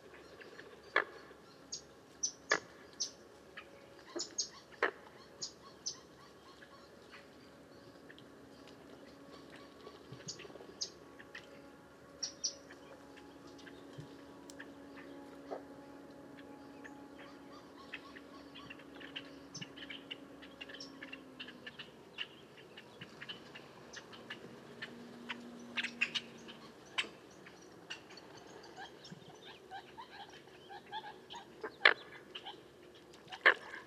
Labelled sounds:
American Coot (Fulica americana)
- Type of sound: call